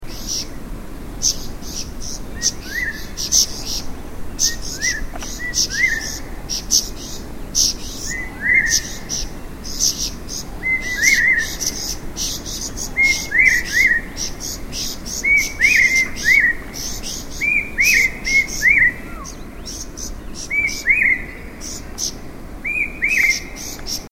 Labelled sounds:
Bhutan Laughingthrush (Trochalopteron imbricatum)
- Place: Shemgang, Bhutan
- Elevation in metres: 1200
- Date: 2011-04-13 18:25